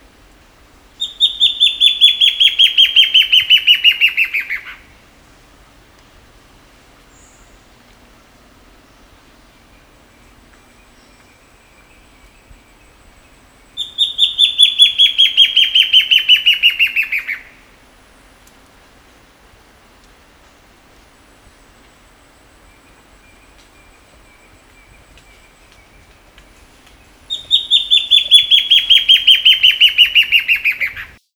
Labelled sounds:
Ash-breasted Antbird (Myrmoborus lugubris)
- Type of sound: song